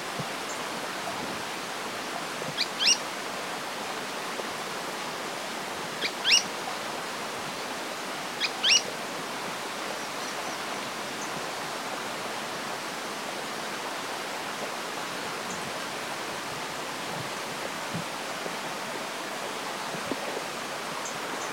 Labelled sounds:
Azara's Spinetail (Synallaxis azarae)
- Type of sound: song